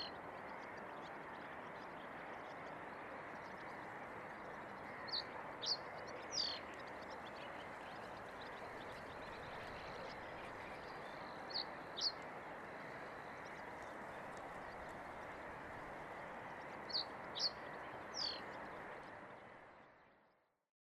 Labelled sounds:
Common Reed Bunting (Emberiza schoeniclus)
- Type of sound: song